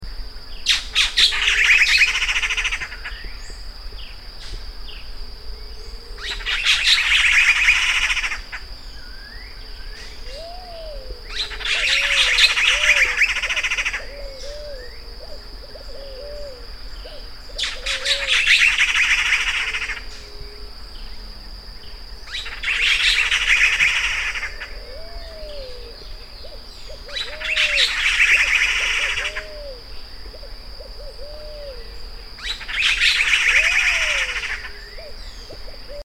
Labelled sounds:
Black-headed Saltator (Saltator atriceps)
- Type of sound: song
- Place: Chiapas, Mexico
- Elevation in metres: 320
- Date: 2013-02-22 17:30